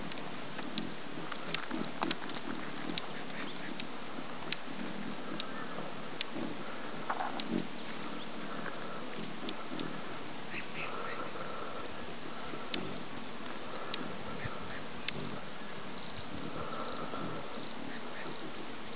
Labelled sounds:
Horned Sungem (Heliactin bilophus)
- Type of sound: song
- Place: Botumirim, Minas Gerais, Brazil
- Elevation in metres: 950
- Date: 2018-08-10 16:15
- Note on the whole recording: A male foraging at low flowers in slightly damp vereda with a stream and many tall palms